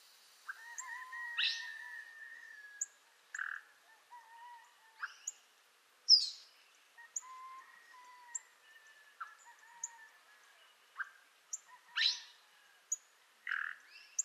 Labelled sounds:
Blue Mockingbird (Melanotis caerulescens)
- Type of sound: song